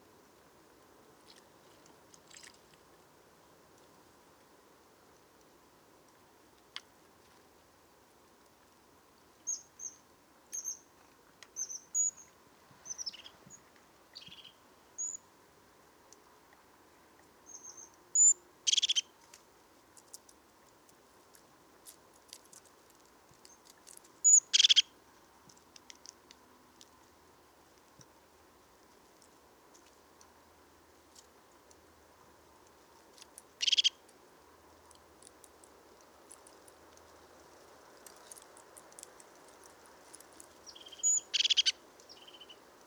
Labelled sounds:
European Crested Tit (Lophophanes cristatus)
- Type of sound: call